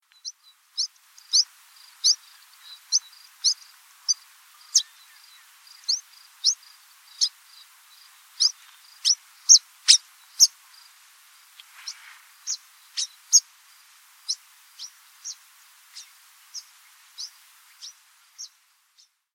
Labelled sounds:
Pin-tailed Whydah (Vidua macroura)
- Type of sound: call
- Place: Shaw Park, Bathurst District, Eastern Cape, South Africa
- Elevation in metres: 70
- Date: 2017-01-31 07:39
- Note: Male calling while perched on a fence in open grassland